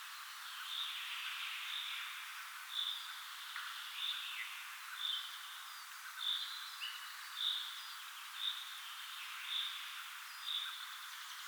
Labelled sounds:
Common Chaffinch (Fringilla coelebs)